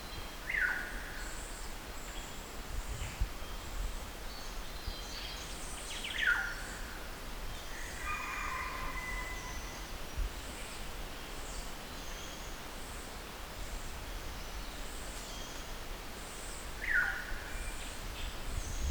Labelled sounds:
Wetar Oriole (Oriolus finschi)
- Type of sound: song
- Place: Wetar Island, Indonesia
- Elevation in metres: 240
- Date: 2013-12-05 10:20